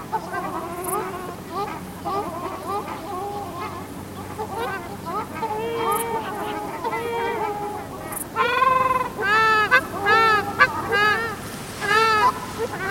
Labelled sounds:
Ruddy Shelduck (Tadorna ferruginea)